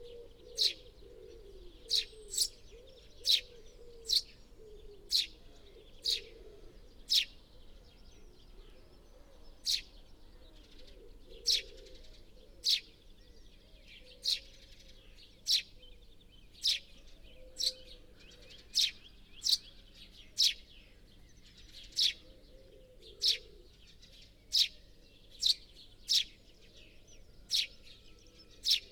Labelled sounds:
Eurasian Tree Sparrow (Passer montanus)
- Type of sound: call
- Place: Ryedale District (near Helperthorpe), North Yorkshire, England, United Kingdom
- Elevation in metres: 80
- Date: 2015-06-07 05:10